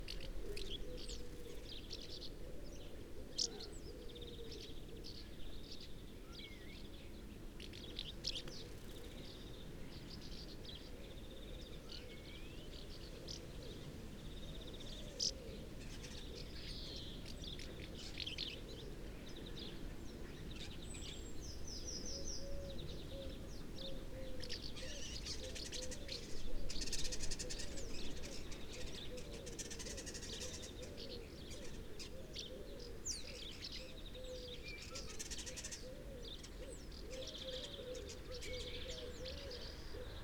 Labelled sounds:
Common House Martin (Delichon urbicum)
- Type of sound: flight call
- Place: Ryedale District (near Helperthorpe), North Yorkshire, England, United Kingdom
- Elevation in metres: 80
- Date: 2015-08-09 06:23